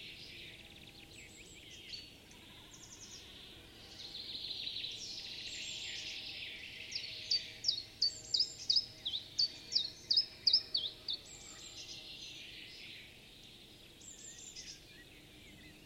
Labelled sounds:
Common Chiffchaff (Phylloscopus collybita)
- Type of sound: song